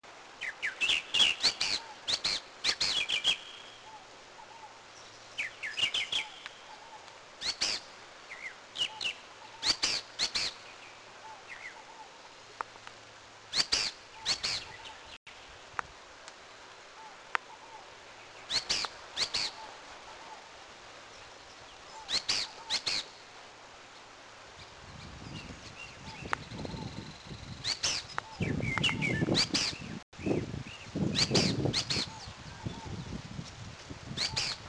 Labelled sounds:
Pale-breasted Spinetail (Synallaxis albescens)
- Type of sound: song
- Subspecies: trinitatis
- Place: Cerro El Morro, Lecheria - Edo. Anzoategui, Venezuela
- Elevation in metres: 0
- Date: 2011-08-12
- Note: recorded with wind in front of the ocean